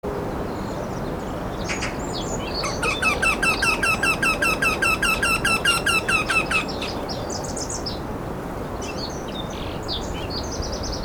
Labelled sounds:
Eurasian Wryneck (Jynx torquilla)
- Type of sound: song
- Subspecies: chinensis
- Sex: male
- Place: Sibirtsevo, Chernigovskiy rayon, Primorskiy kray, Russian Federation
- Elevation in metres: 70
- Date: 2015-04-22 06:30